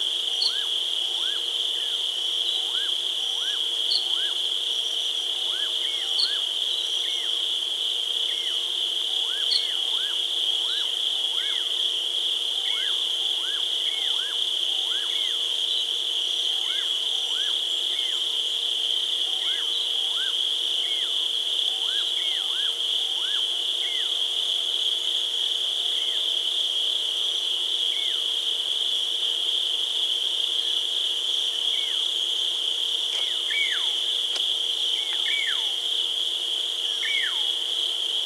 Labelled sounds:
Anthony's Nightjar (Nyctidromus anthonyi)